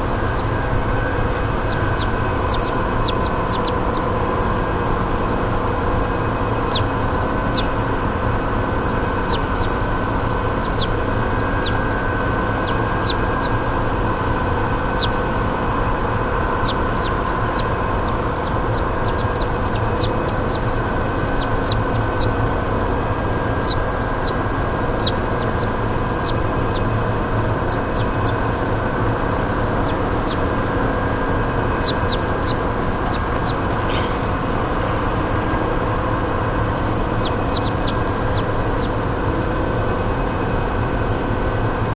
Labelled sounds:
Alpine Pipit (Anthus gutturalis)